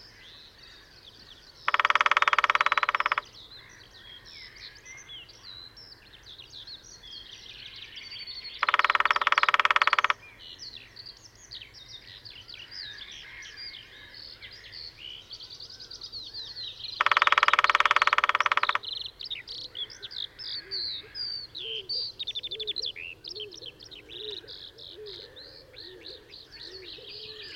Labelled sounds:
Lesser Spotted Woodpecker (Dryobates minor)